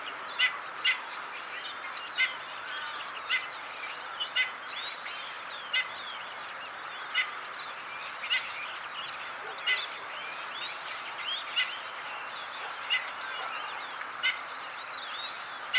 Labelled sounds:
Cape Spurfowl (Pternistis capensis)
- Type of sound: birds